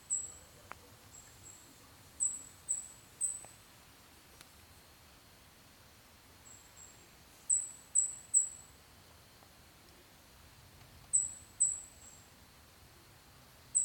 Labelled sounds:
Snowy-browed Flycatcher (Ficedula hyperythra)
- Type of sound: call
- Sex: male
- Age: adult
- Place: Taiwan (near Taipei), New Taipei City, Taiwan
- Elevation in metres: 550
- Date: 2019-12-14 14:00
- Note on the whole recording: Normalized to -1 db High pass filter 250Hz